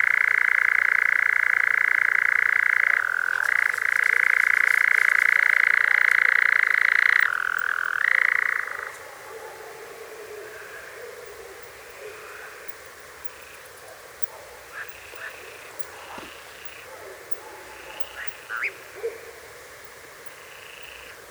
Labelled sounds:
European Nightjar (Caprimulgus europaeus)
- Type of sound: song